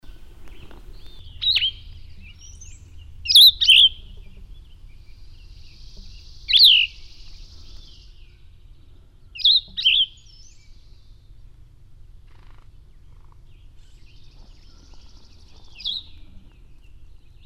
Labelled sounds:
Cassin's Vireo (Vireo cassinii)
- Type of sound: song
- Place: Antelope Valley, Sierra County, California, United States
- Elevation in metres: 1500
- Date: 2000-06-13 07:20
- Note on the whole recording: 3-4 m above ground in Jeffrey pines